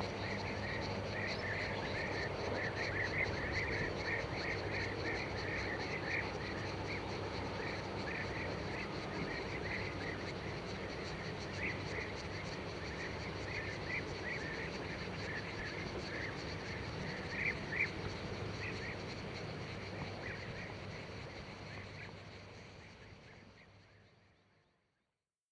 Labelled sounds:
European Bee-eater (Merops apiaster)